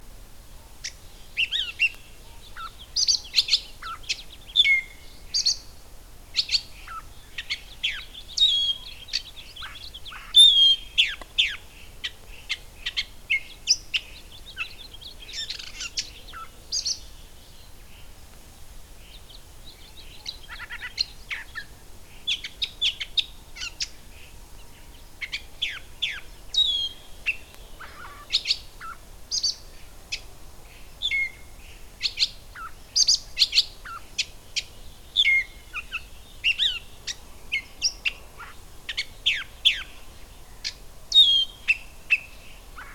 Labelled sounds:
Ocellated Thrasher (Toxostoma ocellatum)
- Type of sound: song
- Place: Monte Alban, Oaxaca, Mexico
- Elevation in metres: 1500
- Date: 2001-03-13 07:00
- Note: ID certainty 100%. (Archiv. tape 122 side A track 13 seq. A)